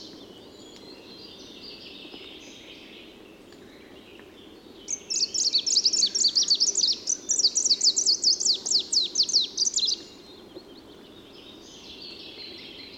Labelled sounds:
Greenish Warbler (Phylloscopus trochiloides)
- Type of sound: song